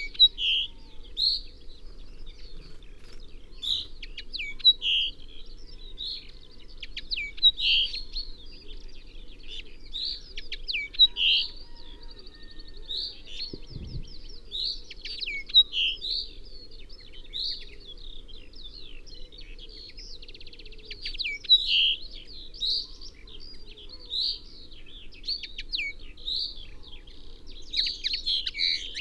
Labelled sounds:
Corn Bunting (Emberiza calandra)
- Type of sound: song